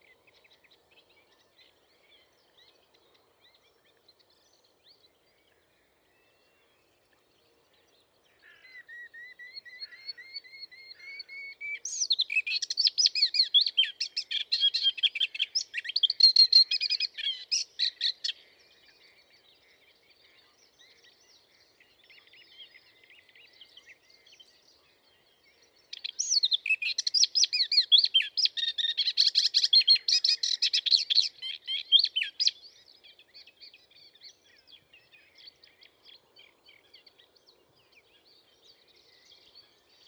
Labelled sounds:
Moustached Warbler (Acrocephalus melanopogon)
- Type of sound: song